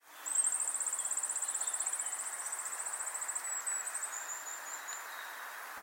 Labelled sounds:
Common Firecrest (Regulus ignicapilla)
- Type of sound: song
- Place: Königstuhl Heidelberg, Germany
- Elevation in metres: 550
- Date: 2021-04-01 13:32